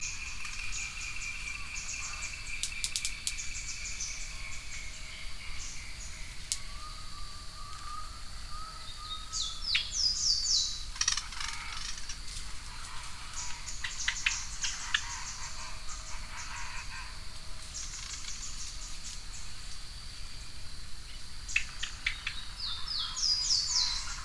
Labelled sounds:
Rusty-fronted Tody-Flycatcher (Poecilotriccus latirostris)
- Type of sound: ID certainty 100%. (Archiv. tape 377 side A track 36 seq. A)
- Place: Pantanal, Porto Jofre area, Mato Grosso, Brazil
- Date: 2005-07-29 08:30
- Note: ID certainty 100%. (Archiv. tape 377 side A track 36 seq. A)